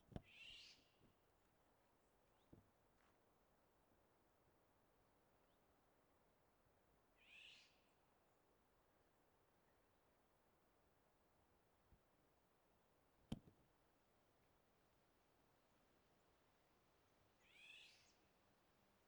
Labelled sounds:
Eurasian Golden Oriole (Oriolus oriolus)
- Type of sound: call
- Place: Gmina Rydzyna, leszczyński, Wielkopolskie, Poland
- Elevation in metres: 110
- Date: 2020-07-12 19:00
- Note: Mixed forest. Recorder Zoom H1N